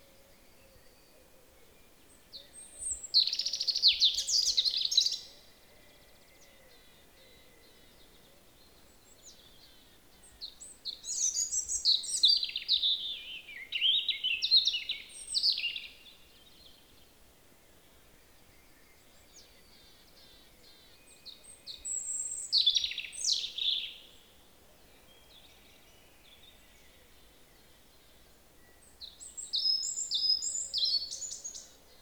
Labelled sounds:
European Robin (Erithacus rubecula)
- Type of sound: song